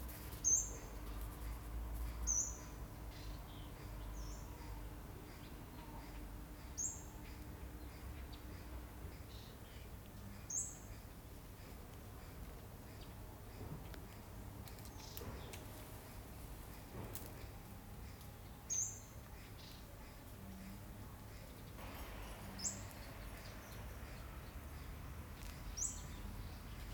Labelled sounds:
Yellow-browed Warbler (Phylloscopus inornatus)
- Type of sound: call
- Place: Plum Lake, Puer, Yunnan, China
- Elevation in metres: 1400
- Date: 2023-12-17 11:00